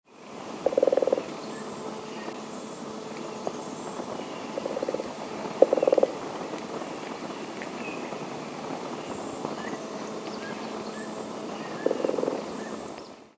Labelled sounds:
Hjelmsvartspett (Dryocopus galeatus)
- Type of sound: song
- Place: RP Las Araucarias, Misiones, Argentina
- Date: 1989-06-28